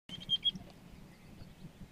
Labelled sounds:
Little Ringed Plover (Charadrius dubius)
- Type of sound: call
- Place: Müggelspree-Löcknitzer Wald- und Seengebiet (near Spreenhagen), Brandenburg, Germany
- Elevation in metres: 40
- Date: 2015-05-17 04:50